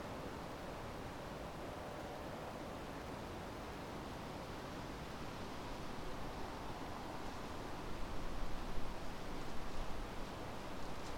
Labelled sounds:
Tawny Owl (Strix aluco)
- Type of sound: song